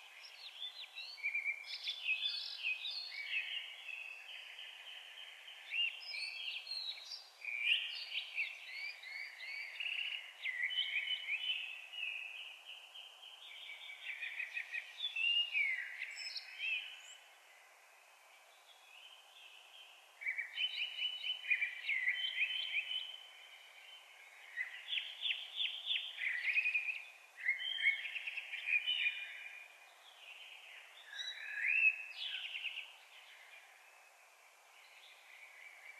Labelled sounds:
Chinese Blackbird (Turdus mandarinus)